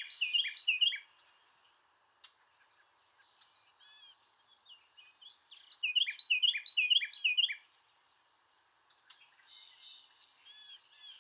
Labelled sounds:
Carolina Wren (Thryothorus ludovicianus)
- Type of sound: song